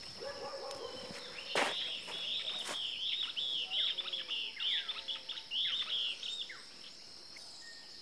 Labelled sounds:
Yellow-bellied Elaenia (Elaenia flavogaster)
- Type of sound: song
- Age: adult
- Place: Camino de los Españoles, (near Curimagua), Petit, Falcón, Venezuela
- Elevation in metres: 950
- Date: 2023-03-05 07:00